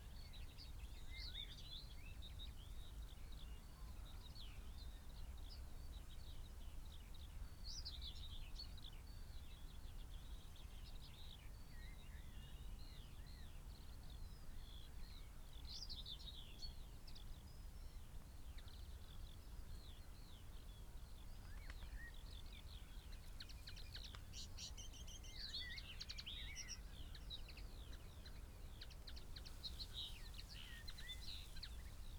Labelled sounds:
Common Whitethroat (Curruca communis)
- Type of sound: song